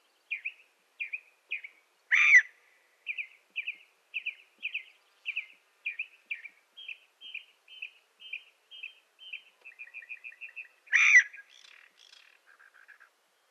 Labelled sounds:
Scaled Quail (Callipepla squamata)
- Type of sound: call, song
- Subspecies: pallida
- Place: Foothills Road, Cochise County, Arizona, United States
- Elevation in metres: 1300
- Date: 2015-06-08 06:35
- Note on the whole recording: from an exposed perch on one of the taller shrubs on a dike; irritating Mockingbird goes away after about 5:30, so last third of the recording is of good quality